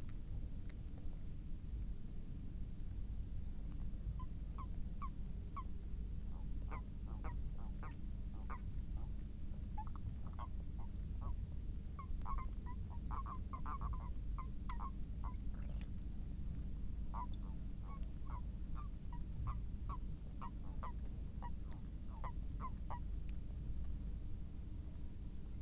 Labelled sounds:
Common Toad (Bufo bufo)
- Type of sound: advertisement call